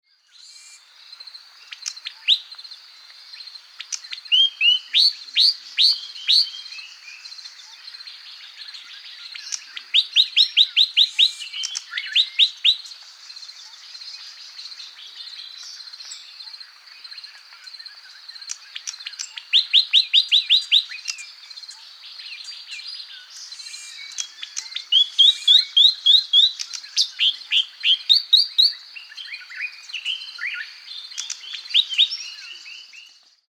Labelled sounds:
Red-faced Cisticola (Cisticola erythrops)
- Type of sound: song
- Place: Lake Kashiba Area, Mpongwe, Copperbelt Province, Zambia
- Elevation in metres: 1200
- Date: 2020-02-24